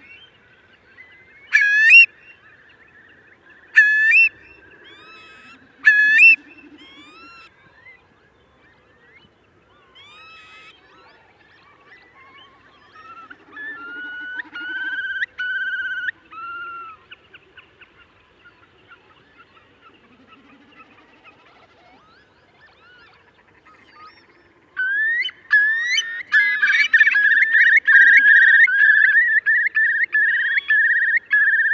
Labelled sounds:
Eurasian Curlew (Numenius arquata)